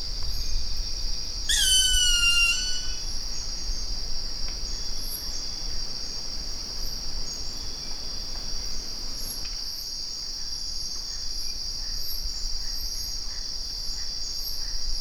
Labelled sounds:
Fearful Owl (Asio solomonensis)